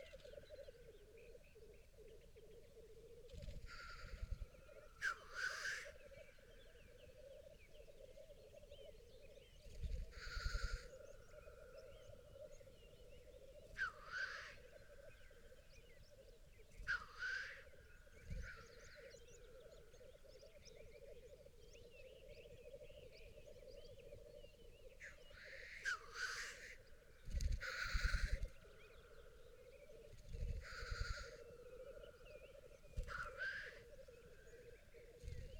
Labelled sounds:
Black Grouse (Lyrurus tetrix)